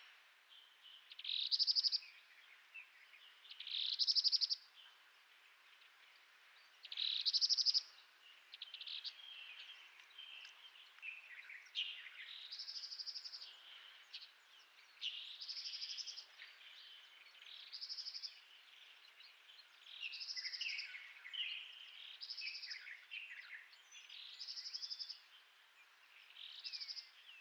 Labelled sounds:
Vinous-throated Parrotbill (Sinosuthora webbiana)
- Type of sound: call